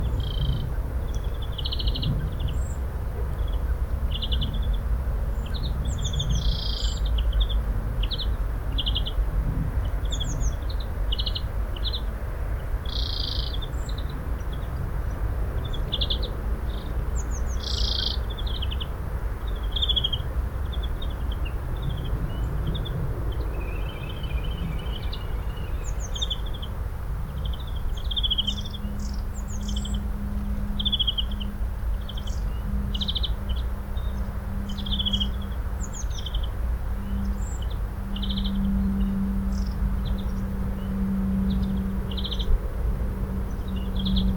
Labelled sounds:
European Greenfinch (Chloris chloris)
- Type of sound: call
- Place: Calavino, Provincia autonoma di Trento, Trentino-Alto Adige, Italy
- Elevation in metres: 240
- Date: 2023-02-20 11:00